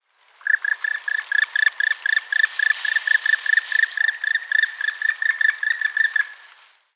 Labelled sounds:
Black Woodpecker (Dryocopus martius)
- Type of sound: flight call
- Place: Frosta, Nord-Trøndelag, Norway
- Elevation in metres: 0
- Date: 2015-05-15 17:30